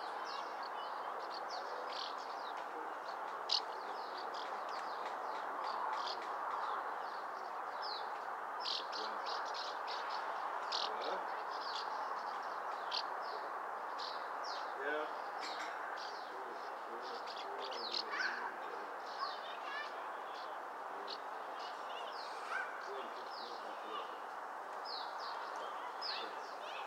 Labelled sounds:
Common House Martin (Delichon urbicum)
- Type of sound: flight call